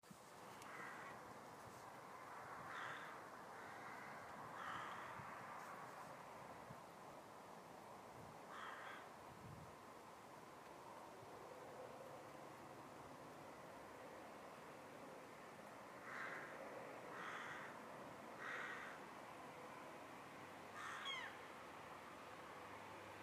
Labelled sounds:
Rook (Corvus frugilegus)
- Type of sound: alarm call, call
- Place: Englefield, West Berkshire, England, United Kingdom
- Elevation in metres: 50
- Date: 2017-03-07 01:20